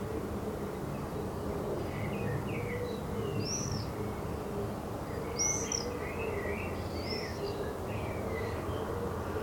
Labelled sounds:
Common Swift (Apus apus)
- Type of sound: flight call
- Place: Great Britain (near Shirley), West Midlands, England, United Kingdom
- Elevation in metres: 130
- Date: 2021-07-11 05:00
- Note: No modifications made to recording which was made just after twighlight over a suburban housing estate